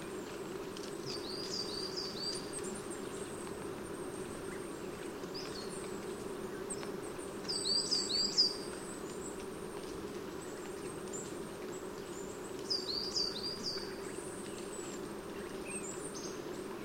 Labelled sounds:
Coal Tit (Periparus ater)